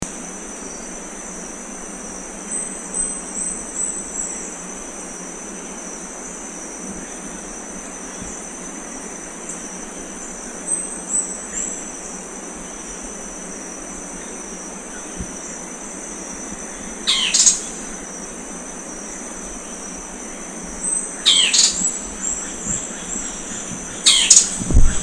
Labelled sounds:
Golden-spangled Piculet (Picumnus exilis)
- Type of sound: song
- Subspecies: exilis
- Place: Taquara - Belmonte, Bahia, Brazil
- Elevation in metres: 220
- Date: 2012-10-23 06:30
- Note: FNJV 29849 - Casa da Floresta